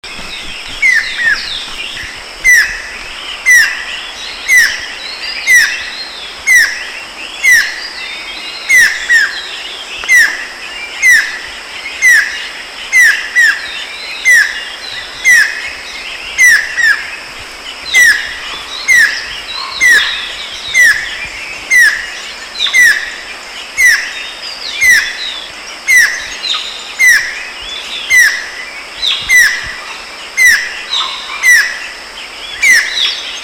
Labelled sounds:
Stork-billed Kingfisher (Pelargopsis capensis)
- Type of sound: song
- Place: Kudawa, Sinharaja, Sri Lanka
- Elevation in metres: 200
- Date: 2007-03-05 07:00
- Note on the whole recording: One perched bird replying to second bird in distance, along the river at Kudawa